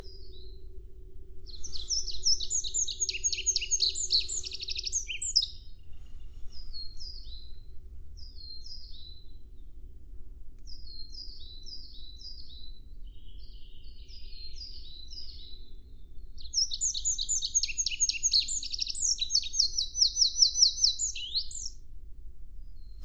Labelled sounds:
Olive-backed Pipit (Anthus hodgsoni)
- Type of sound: song
- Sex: male
- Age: adult
- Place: Bogdain Khid, Bayanzu'rx, Ulaanbaatar, Mongolia
- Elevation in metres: 1900
- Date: 2023-05-22 07:54